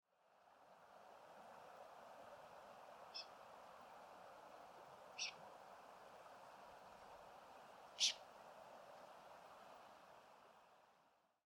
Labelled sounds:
Pin-tailed Snipe (Gallinago stenura)
- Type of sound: call
- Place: Mankhan, Khovd, Mongolia
- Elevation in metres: 1300
- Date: 2022-09-03 05:00